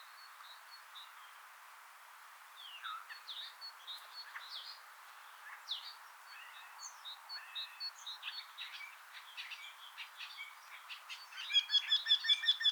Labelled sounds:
Eurasian Wryneck (Jynx torquilla)
- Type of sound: song